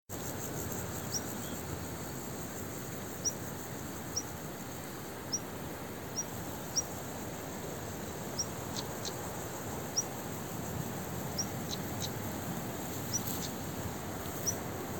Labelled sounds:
European Stonechat (Saxicola rubicola)
- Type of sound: alarm call, call
- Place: Astuera (near Colunga), Asturias, Principado de Asturias, Spain
- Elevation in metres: 20
- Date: 2020-07-04 16:46
- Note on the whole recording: Grabado en zona arbustiva junto al mar